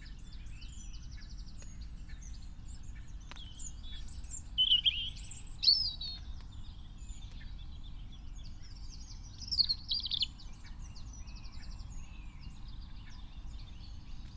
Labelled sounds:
European Robin (Erithacus rubecula)
- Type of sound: song